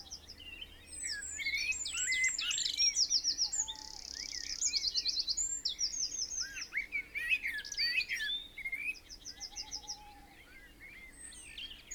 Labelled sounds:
Common Blackbird (Turdus merula)